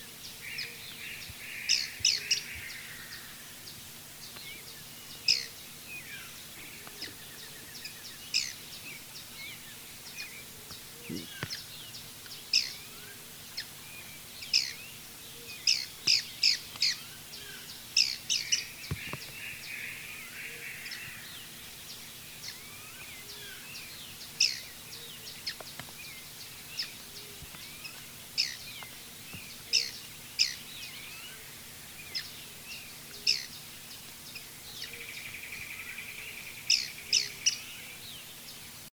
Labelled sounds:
Sclater's Tyrannulet (Phyllomyias sclateri)
- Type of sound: dawn song